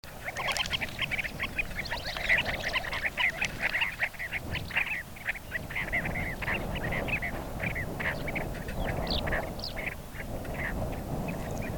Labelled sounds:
Chestnut-bellied Sandgrouse (Pterocles exustus)
- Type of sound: flight call
- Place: Lala-Naliya Grassland Reserve, Kutch, Gujarat (approx location), India
- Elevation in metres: 30
- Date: 2012-02-19 10:30
- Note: Small flock flying up, near Bitta Solar Plant